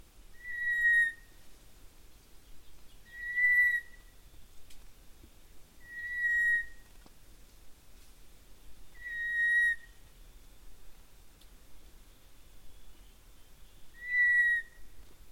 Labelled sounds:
Albertine Sooty Boubou (Laniarius holomelas)
- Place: Mgahinga National Park, Kisoro, Uganda
- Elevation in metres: 2400
- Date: 2005-11-23 09:00